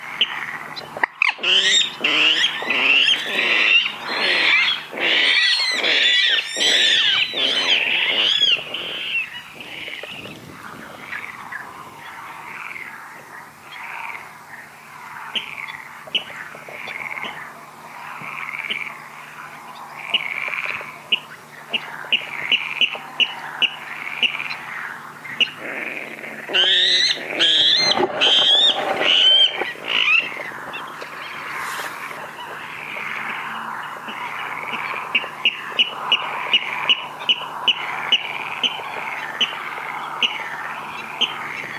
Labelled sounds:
Water Rail (Rallus aquaticus)
- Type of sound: song
- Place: Saint-Nazaire-de-Pézan, Hérault, Occitanie, France
- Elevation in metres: 0
- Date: 2017-05-03 22:00